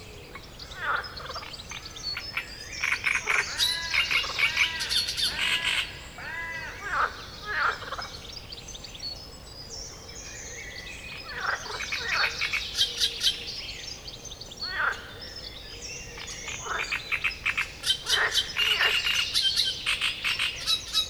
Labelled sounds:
Great Reed Warbler (Acrocephalus arundinaceus)
- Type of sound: song
- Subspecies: arundinaceus
- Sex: male
- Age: adult
- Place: Vác, Vác District, Pest County, Hungary
- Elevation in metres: 110
- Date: 2014-06-09 04:30
- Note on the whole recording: Not modified. Dawn song in a reedy patch within the gallery forest